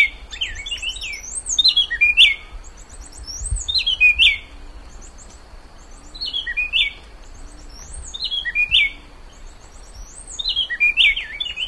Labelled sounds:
Grey-breasted Wood Wren (Henicorhina leucophrys)